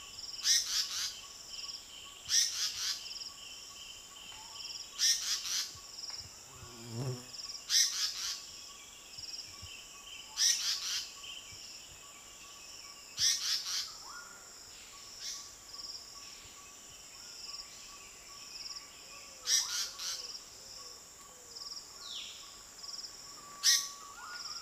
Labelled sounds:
Red-bellied Paradise Flycatcher (Terpsiphone rufiventer)
- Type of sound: call
- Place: Mont Béro, Guinea
- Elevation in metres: 1000
- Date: 2022-03-10 08:30